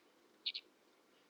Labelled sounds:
Alpine Accentor (Prunella collaris)
- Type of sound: call, flight call, buzz call
- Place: Le Reposoir, Haute-Savoie, Auvergne-Rhône-Alpes, France
- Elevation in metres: 1900
- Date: 2020-06-11 07:00